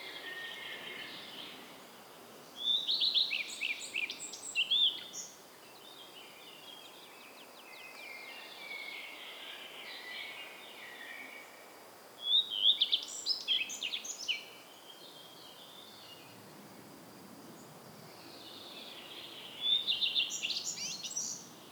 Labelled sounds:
Common Redstart (Phoenicurus phoenicurus)
- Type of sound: song